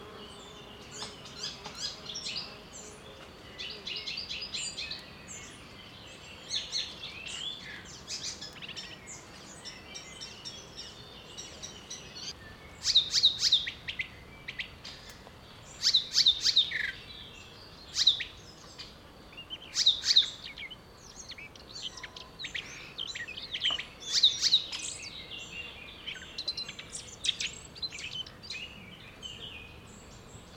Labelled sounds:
Icterine Warbler (Hippolais icterina)
- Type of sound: song
- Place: Himberg (near Neuhof), Bruck an der Leitha, Niederösterreich, Austria
- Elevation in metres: 180
- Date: 2022-05-14 15:00